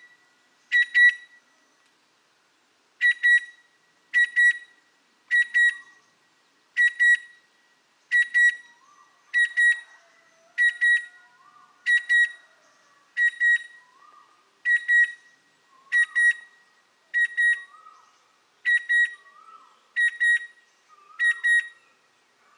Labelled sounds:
Chestnut-winged Cuckoo (Clamator coromandus)